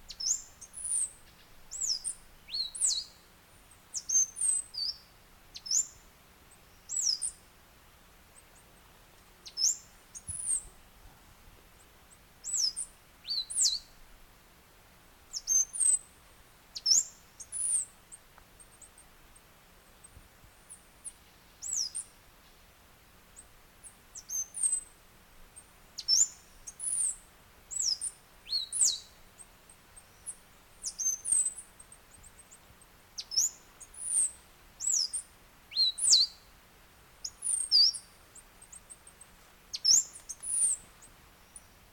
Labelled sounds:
Grey-browed Brushfinch (Arremon assimilis)